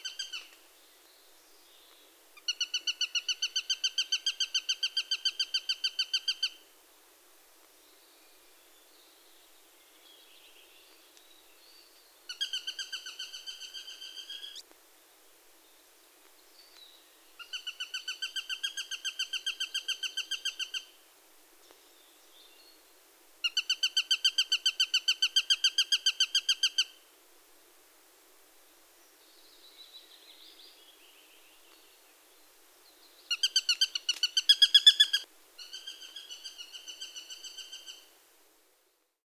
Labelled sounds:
Eurasian Sparrowhawk (Accipiter nisus)
- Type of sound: alarm call